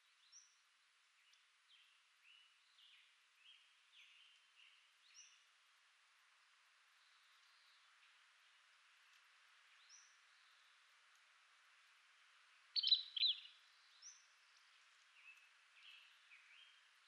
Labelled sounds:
Buff-breasted Flycatcher (Empidonax fulvifrons)
- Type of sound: song phrases